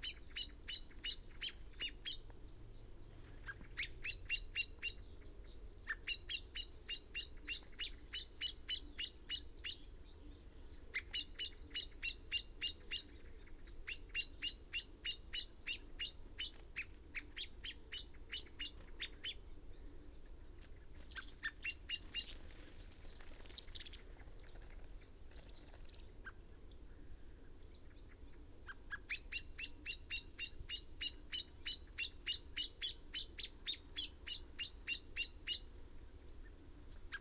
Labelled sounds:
Common Blackbird (Turdus merula)